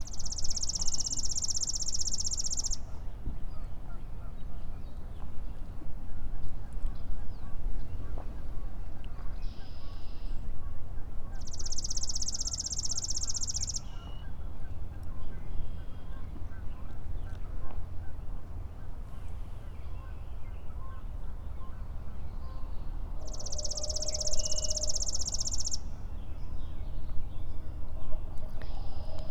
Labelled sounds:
Chipping Sparrow (Spizella passerina)
- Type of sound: song
- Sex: male
- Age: adult
- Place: Municipality Of Leamington (near Wheatley), Essex County, Ontario, Canada
- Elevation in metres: 180
- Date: 2023-05-06 11:19